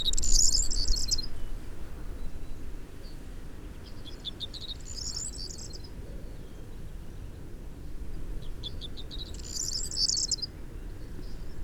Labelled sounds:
Corn Bunting (Emberiza calandra)
- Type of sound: song
- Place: Ryedale District (near Helperthorpe), North Yorkshire, England, United Kingdom
- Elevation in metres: 80
- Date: 2018-04-30 05:40